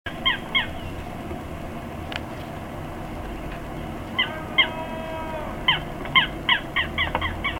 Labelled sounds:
Southern Lapwing (Vanellus chilensis)
- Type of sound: song
- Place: Ibague combeima, Colombia
- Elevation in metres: 1200
- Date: 2011-07-20 08:00